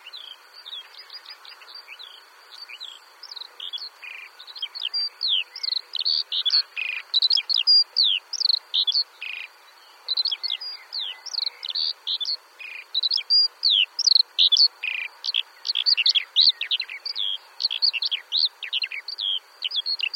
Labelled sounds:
Eurasian Skylark (Alauda arvensis)